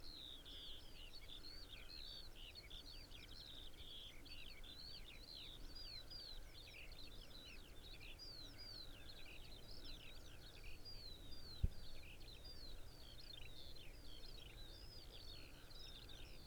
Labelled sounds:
Eurasian Skylark (Alauda arvensis)
- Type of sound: song